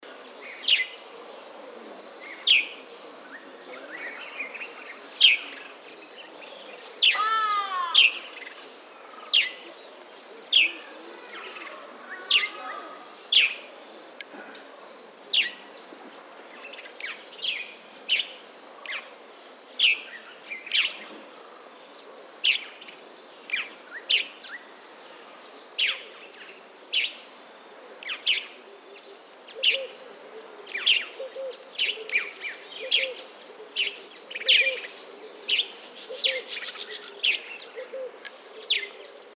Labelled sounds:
Swainson's Sparrow (Passer swainsonii)
- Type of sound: call
- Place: East Shewa, Oromia, Ethiopia
- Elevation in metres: 1600
- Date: 2015-01-12 07:05